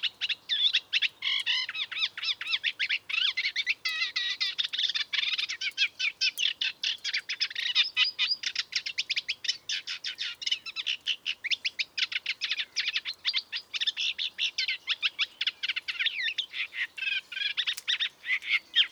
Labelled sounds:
Eurasian Reed Warbler (Acrocephalus scirpaceus)
- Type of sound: song